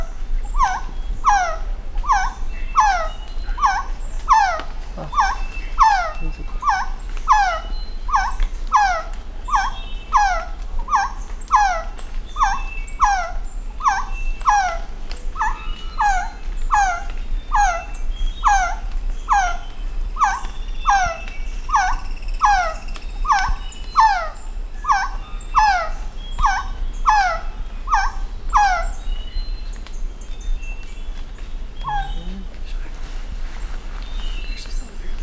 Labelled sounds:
Resplendent Quetzal (Pharomachrus mocinno)
- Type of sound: song
- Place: Monte Verde Cloud Forest Reserve, Costa Rica
- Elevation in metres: 1700
- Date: 2013-05-30 12:45